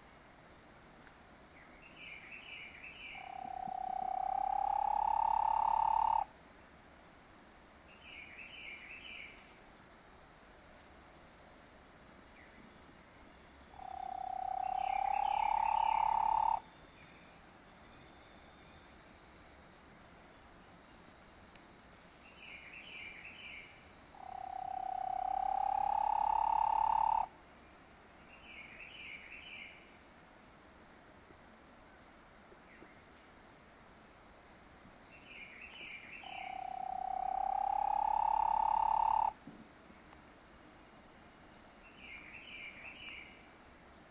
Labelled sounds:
White-breasted Tapaculo (Eleoscytalopus indigoticus)
- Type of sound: song